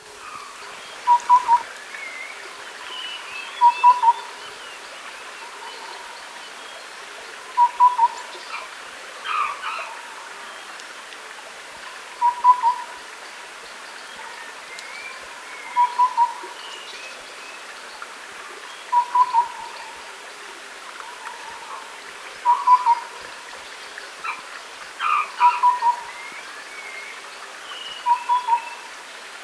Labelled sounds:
Sri Lanka Scimitar Babbler (Pomatorhinus melanurus)
- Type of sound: song
- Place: Arrenga Pool, Nuwara Eliya, Central Province, Sri Lanka
- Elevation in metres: 2200
- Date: 2007-03-11 07:00
- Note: 2-3 birds in middle storey of low trees, around small pond at km 23-24